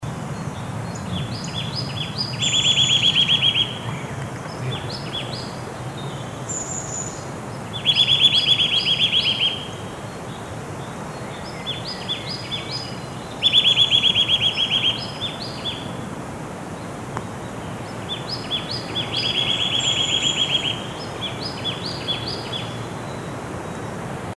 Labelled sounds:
Eurasian Nuthatch (Sitta europaea)
- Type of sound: song
- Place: Dyrehaven, Denmark
- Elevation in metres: 5
- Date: 1982-05-07